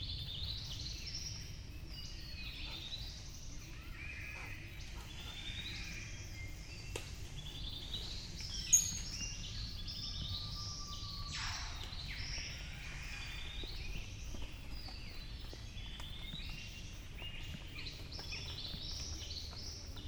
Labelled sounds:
Spotted Catbird (Ailuroedus maculosus)
- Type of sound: call